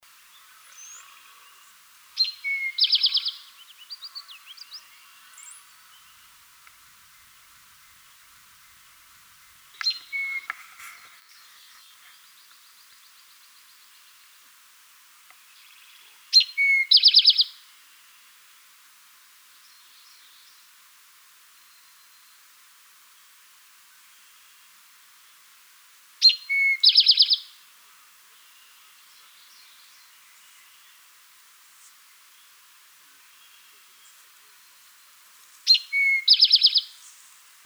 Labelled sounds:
Eastern Towhee (Pipilo erythrophthalmus)
- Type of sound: song
- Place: Draper Twin Lake Park, Oakland County, Michigan, United States
- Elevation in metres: 280
- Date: 2016-04-27 08:30